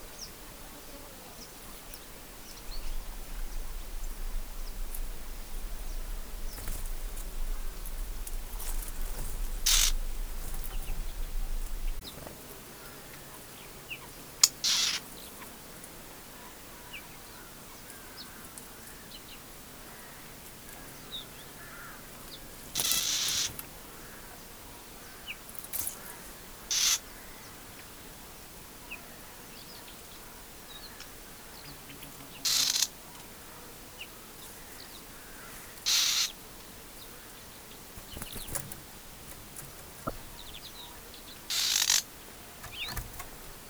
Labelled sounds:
Marsh Warbler (Acrocephalus palustris)
- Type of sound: alarm call
- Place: Staroye Kotyakovo, Batyrevskiy rayon, Chuvash Republic, Russian Federation
- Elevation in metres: 170
- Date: 2014-07-24 06:30